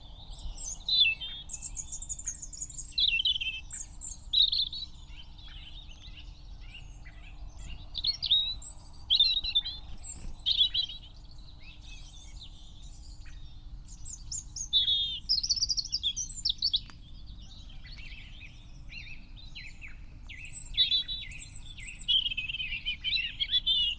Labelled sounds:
European Robin (Erithacus rubecula)
- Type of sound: song